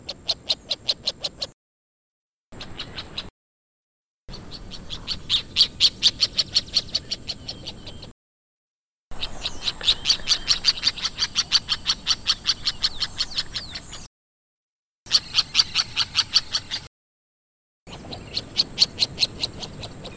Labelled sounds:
Northern Jacana (Jacana spinosa)
- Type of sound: call
- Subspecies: spinosa
- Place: Palo Grande, Alanje, Provincia de Chiriquí, Panama
- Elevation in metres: 10
- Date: 2018-07-11 09:20